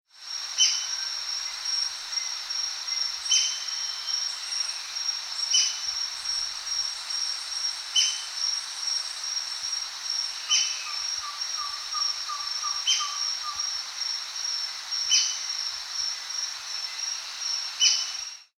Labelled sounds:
White-crested Spadebill (Platyrinchus platyrhynchos)
- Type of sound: call
- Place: Reserva Natural Palmarí, Río Javarí, Amazonas, Brazil
- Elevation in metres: 50
- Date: 2010-08-05 7:30